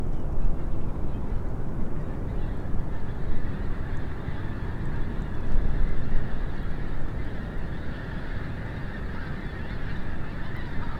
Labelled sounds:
Pink-footed Goose (Anser brachyrhynchus)
- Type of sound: call, flight call
- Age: adult
- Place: Budle Bay, Northumberland, England, United Kingdom
- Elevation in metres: 0
- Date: 2019-11-07 08:30
- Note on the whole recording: Pink-footed geese call ... not filtered ... SASS ... background noise ... group split ... these birds returning to roost